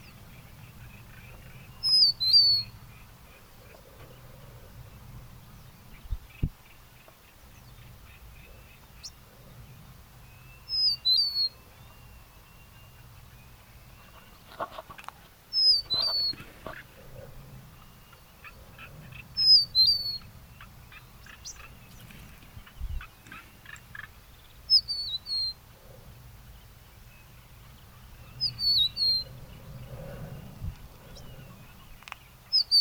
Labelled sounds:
Rufous-naped Lark (Mirafra africana)
- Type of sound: song